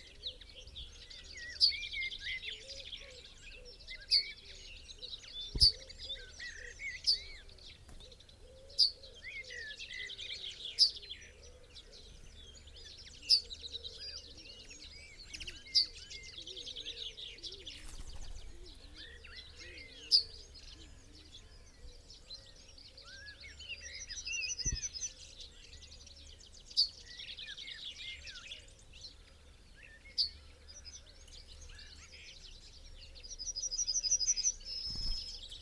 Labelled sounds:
Yellowhammer (Emberiza citrinella)
- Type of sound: song